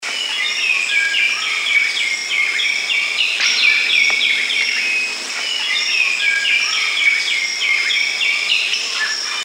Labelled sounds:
Puff-backed Honeyeater (Meliphaga aruensis)
- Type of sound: call, song
- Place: Varirata National Park, National Capital District, Papua New Guinea
- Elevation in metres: 850
- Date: 1990-07-07 07:00